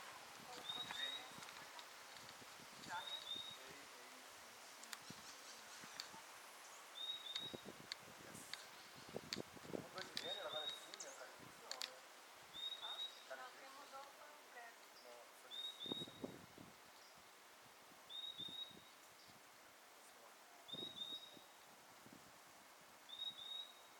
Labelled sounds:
Purple-throated Euphonia (Euphonia chlorotica)
- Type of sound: call
- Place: UCDB campus, Campo Grande, Mato Grosso do Sul, Brazil
- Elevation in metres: 650
- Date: 2017-04-09 08:00
- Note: Calling from edge of dense forest on college campus in outskirts of urban city. Recording high-pass filtered